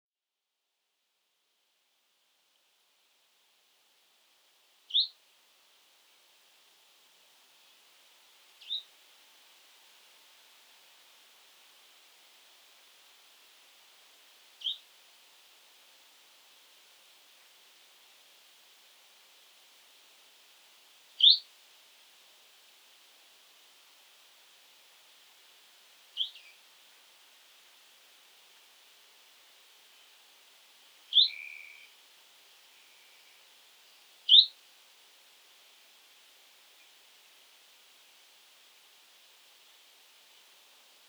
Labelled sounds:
Pallas's Leaf Warbler (Phylloscopus proregulus)
- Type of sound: call
- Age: adult
- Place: Weurtse Grindgat, Gelderland, Netherlands
- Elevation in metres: 10
- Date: 2023-03-05 11:15